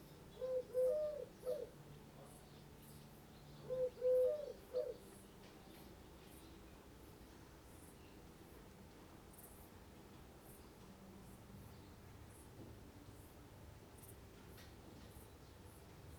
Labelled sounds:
Eurasian Collared Dove (Streptopelia decaocto)
- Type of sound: song